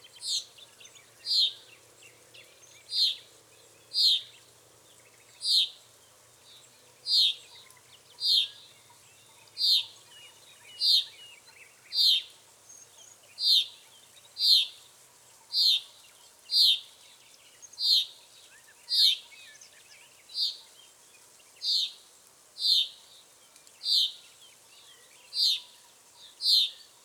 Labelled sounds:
Common Chaffinch (Fringilla coelebs)
- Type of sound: rain call